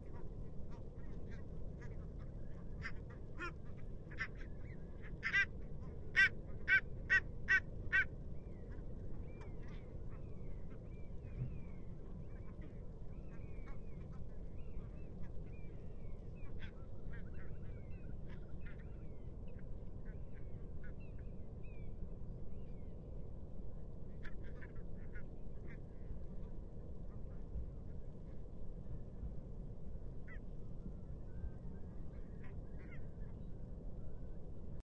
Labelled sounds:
Barnacle Goose (Branta leucopsis)
- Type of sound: call